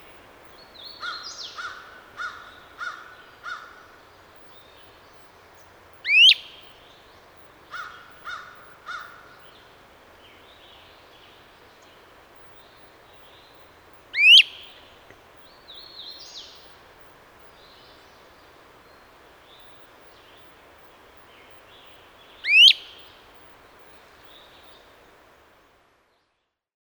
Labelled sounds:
Great Crested Flycatcher (Myiarchus crinitus)
- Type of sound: call